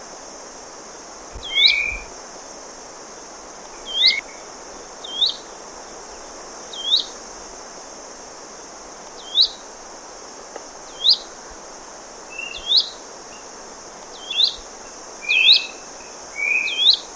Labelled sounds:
Brown Prinia (Prinia polychroa)
- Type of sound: call
- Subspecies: polychroa
- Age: adult
- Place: Gunung Halimun National Park, Java, Indonesia
- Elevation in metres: 1000
- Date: 2016-04-08 15:00